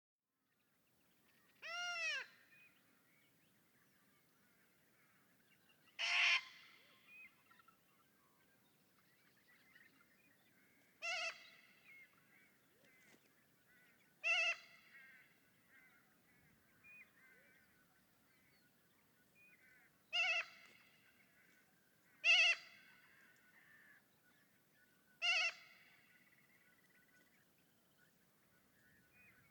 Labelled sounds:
Little Corella (Cacatua sanguinea)
- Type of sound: call
- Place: Paroo Darling National Park, New South Wales, Australia
- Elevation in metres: 120
- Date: 2021-10-03 09:00